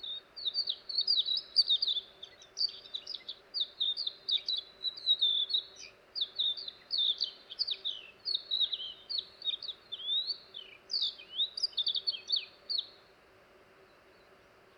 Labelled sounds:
Crested Lark (Galerida cristata)
- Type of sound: song